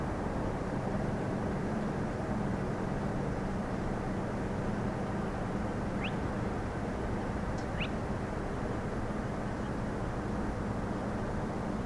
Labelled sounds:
Spotted Crake (Porzana porzana)
- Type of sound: nocturnal flight call
- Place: Mouroux, Seine-et-Marne, Île-de-France, France
- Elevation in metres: 140
- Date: 2022-03-22 02:00